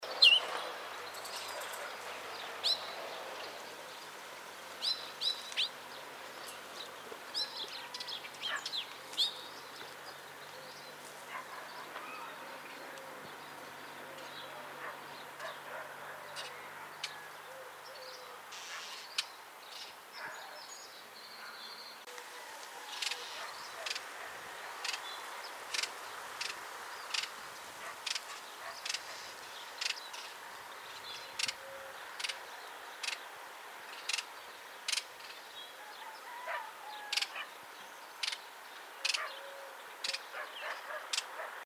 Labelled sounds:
Hooded Oriole (Icterus cucullatus)
- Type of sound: call, song
- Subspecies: nelsoni
- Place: El Rosario, Baja California, Mexico
- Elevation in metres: 50
- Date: 2006-05-07
- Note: two types of call, one soft song